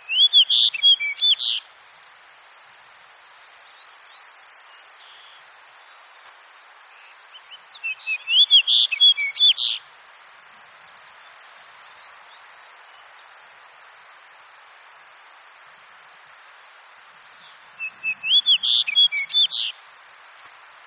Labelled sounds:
Red Fox Sparrow (Passerella iliaca)
- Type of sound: song